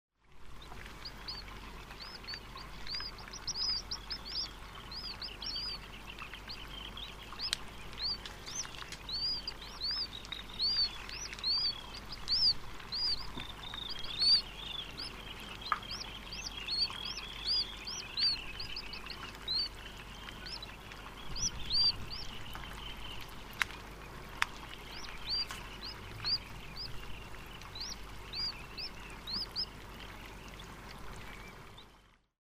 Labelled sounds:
Little Stint (Calidris minuta)
- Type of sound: call
- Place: Filim, Al Wusta Governorate, Oman
- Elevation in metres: 0
- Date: 2023-01-19 17:00